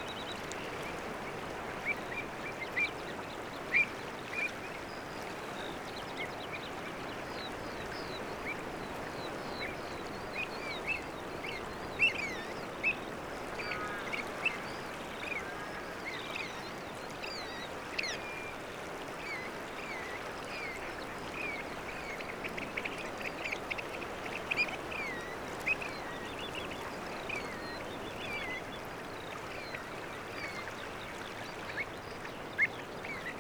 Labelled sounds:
Pied Avocet (Recurvirostra avosetta)
- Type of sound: call